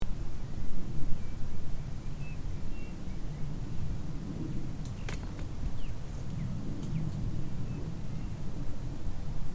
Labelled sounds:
Striped Cuckoo (Tapera naevia)
- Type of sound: call
- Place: Santa Fé de Antioquia, Antioquia, Colombia
- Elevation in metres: 800
- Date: 2017-06-25 08:30
- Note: Heard in forest edge probably from canopy?. Recording distance was 30 meters or more